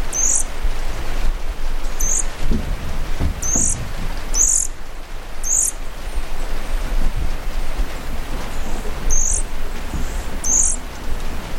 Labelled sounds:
Velvet-purple Coronet (Boissonneaua jardini)